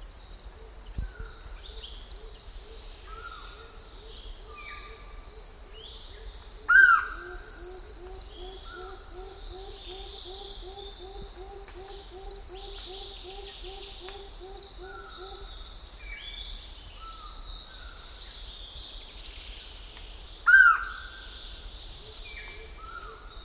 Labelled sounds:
Lemon Dove (Columba larvata)
- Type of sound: song